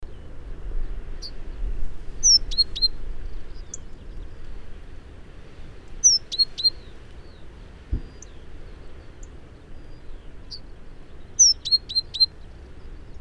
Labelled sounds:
Great Tit (Parus major)
- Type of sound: call
- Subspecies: newtoni
- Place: Ryedale District (near Helperthorpe), North Yorkshire, England, United Kingdom
- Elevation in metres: 80
- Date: 2018-04-26 04:36